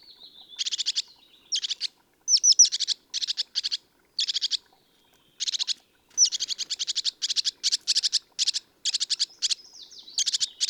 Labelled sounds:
European Crested Tit (Lophophanes cristatus)
- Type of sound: alarm call